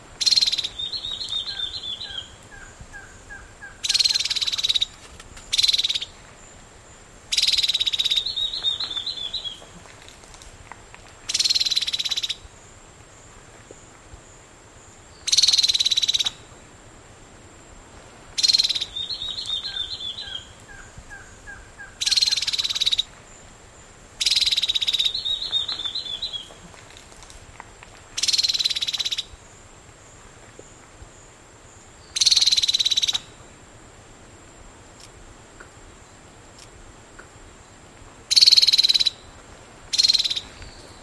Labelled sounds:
Ferruginous-backed Antbird (Myrmoderus ferrugineus)